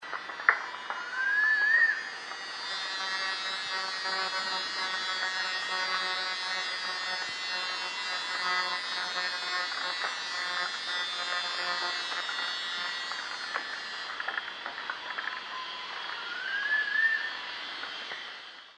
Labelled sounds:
Rufous-tailed Flatbill (Ramphotrigon ruficauda)
- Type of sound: song
- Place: Cristalino Jungle Lodge, MT, Brazil
- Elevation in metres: 240
- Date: 2000-09-15 06:00